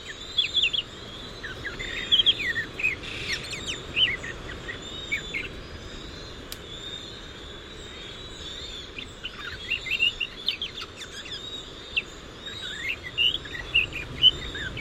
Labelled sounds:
Seychelles Warbler (Acrocephalus sechellensis)
- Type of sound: song
- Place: Grand Anse Praslin, Seychelles
- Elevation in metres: 30
- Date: 2017-10-24 09:30